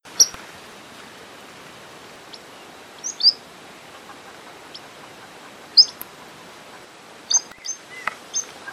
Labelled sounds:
Solitary Sandpiper (Tringa solitaria)
- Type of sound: song
- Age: adult
- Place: Santa Rita do Novo Destino, Goiás, Chácara Jayrson, Brazil
- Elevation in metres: 500
- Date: 2021-09-09 8:50